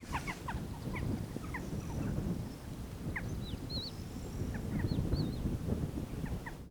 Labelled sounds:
Western Jackdaw (Coloeus monedula)
- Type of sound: call
- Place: Vale Gonçalinho, Castro Verde, Beja, Portugal
- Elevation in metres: 190
- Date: 2023-02-25 15:29